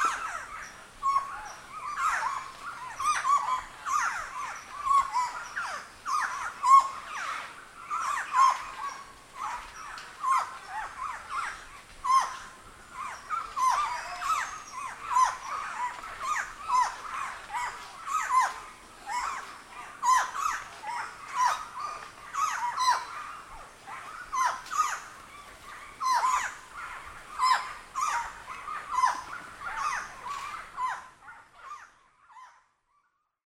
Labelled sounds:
Montezuma Oropendola (Psarocolius montezuma)
- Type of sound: call